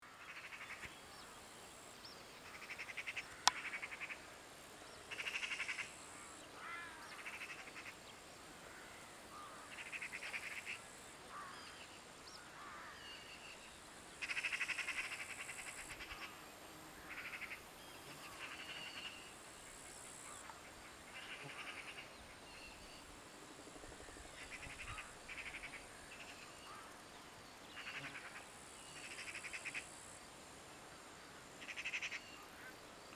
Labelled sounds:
Eurasian Magpie (Pica pica)
- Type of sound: call
- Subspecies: pica
- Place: Toky, Pidvolochys'kyi district, Ternopil's'ka oblast, Ukraine
- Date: 2018-06-21 19:00